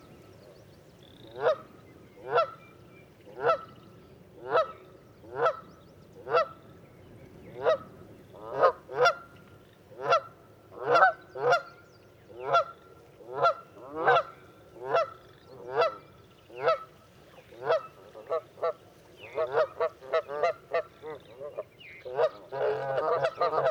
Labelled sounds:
Canada Goose (Branta canadensis)
- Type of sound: call